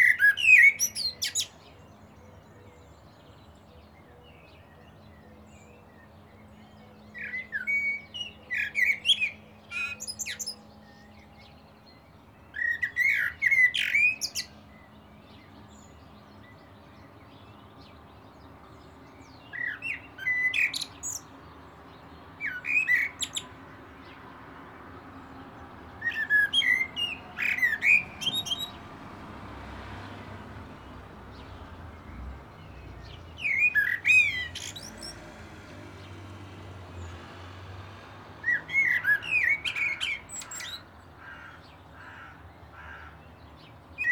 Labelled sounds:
Common Blackbird (Turdus merula)
- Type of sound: song